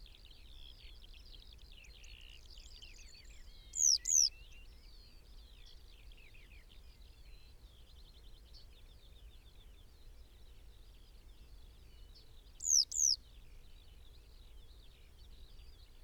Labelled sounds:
Western Yellow Wagtail (Motacilla flava)